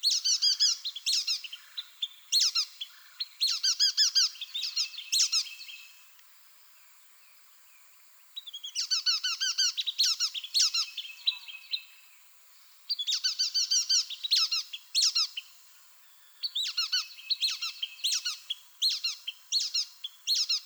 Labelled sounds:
Brown-headed Nuthatch (Sitta pusilla)